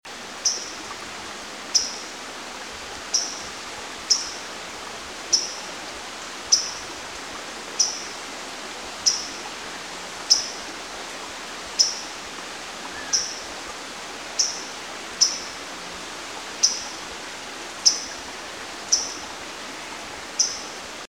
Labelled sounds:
Northern Waterthrush (Parkesia noveboracensis)
- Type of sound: call
- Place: Parque Nacional Lomas Barbudal, Guanacaste, Costa Rica
- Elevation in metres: 125
- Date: 1993-12-03